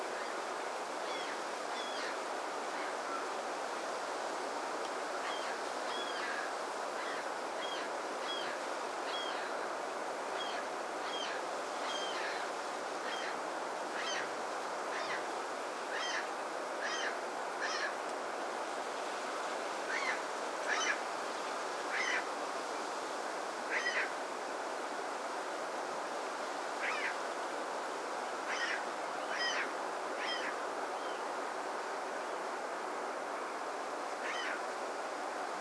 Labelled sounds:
Common Gull (Larus canus)
- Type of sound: call, flight call, nocturnal flight call
- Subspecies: canus
- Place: Knott End-on-Sea, Fylde, Lancashire, England, United Kingdom
- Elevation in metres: 0
- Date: 2018-10-06 20:02